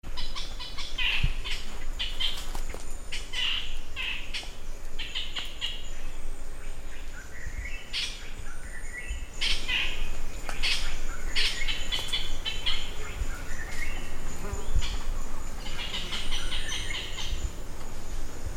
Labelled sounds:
Ochraceous Bulbul (Alophoixus ochraceus)
- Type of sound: call
- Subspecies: hallae
- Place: Seima Biodiversity Conservation Area - ONP Trail, Cambodia
- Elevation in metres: 130
- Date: 2012-04-19 10:45
- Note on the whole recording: I was not completely sure about the ID of this species in the field because of similarity to A. pallidus khmerensis which could potentiallly occur. ID is therefore based partly on discussion with James Eaton who has seen the birds at Seima well. At least two birds on this track